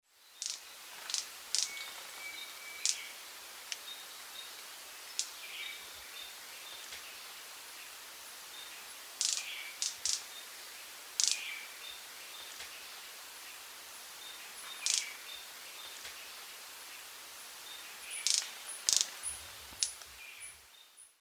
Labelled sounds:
Bronze-olive Pygmy Tyrant (Pseudotriccus pelzelni)
- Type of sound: wing snaps
- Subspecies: pelzelni
- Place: Napo: 'Cabañas San Isidro', 1-2 km SW Cosanga, Ecuador
- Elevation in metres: 2050